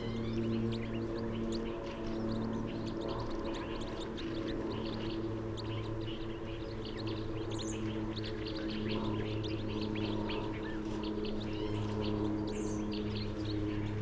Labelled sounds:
Red Crossbill (Loxia curvirostra)
- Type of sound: call